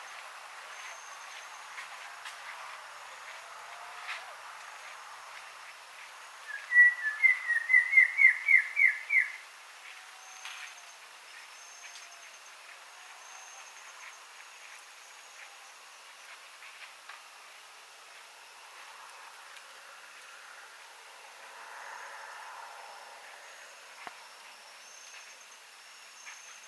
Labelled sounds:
White-browed Antpitta (Hylopezus ochroleucus)
- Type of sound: call
- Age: adult
- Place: Chapada do Araripe. National Forest above Crato, Brazil
- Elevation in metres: 900
- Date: 2022-03-18 16:30
- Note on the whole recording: Single individual calling